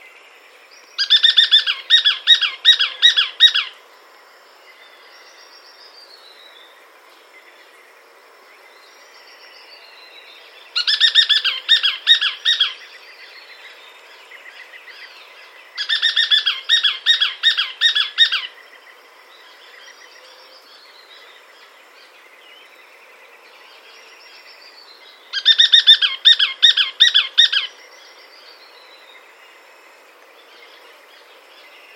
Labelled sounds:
White-whiskered Spinetail (Synallaxis candei)
- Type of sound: song
- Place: Riohacha, La Guajira, Colombia
- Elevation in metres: 0
- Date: 2016-12-11 07:30